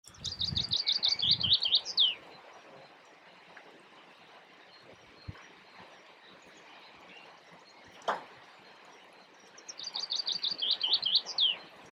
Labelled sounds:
Common Chaffinch (Fringilla coelebs)
- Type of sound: song
- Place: Augio, Moesa, Graubünden, Switzerland
- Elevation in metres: 1000
- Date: 2017-06-02 13:30